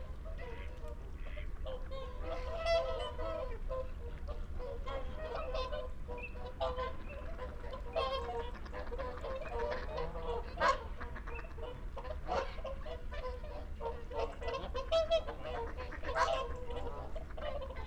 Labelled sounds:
Whooper Swan (Cygnus cygnus)